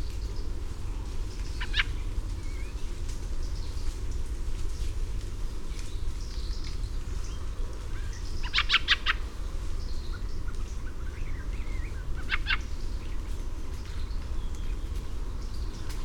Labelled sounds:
Fieldfare (Turdus pilaris)